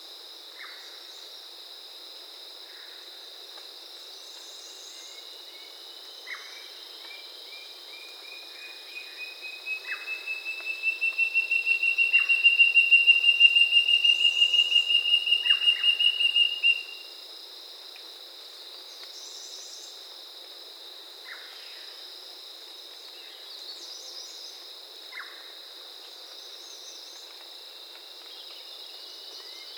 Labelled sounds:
Moluccan Cuckoo (Cacomantis aeruginosus)
- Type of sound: song